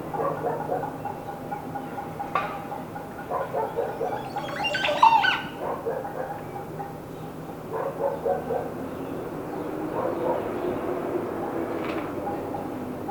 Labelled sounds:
Montezuma Oropendola (Psarocolius montezuma)
- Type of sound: song